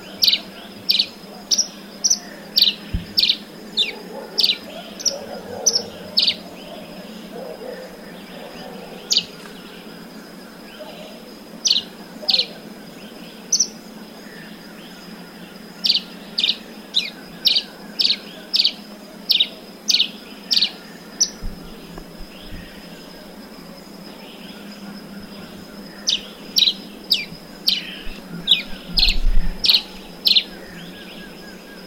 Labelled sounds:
Red Pileated Finch (Coryphospingus cucullatus)
- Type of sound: song